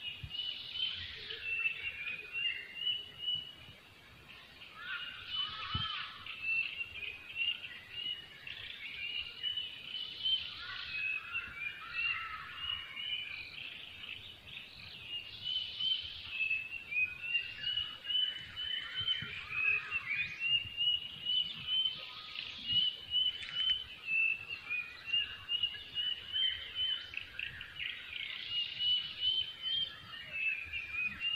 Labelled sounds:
White-starred Robin (Pogonocichla stellata)